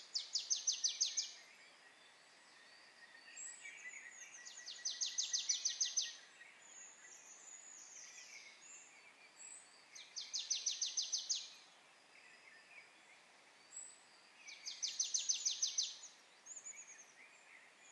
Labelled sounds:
Marsh Tit (Poecile palustris)
- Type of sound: song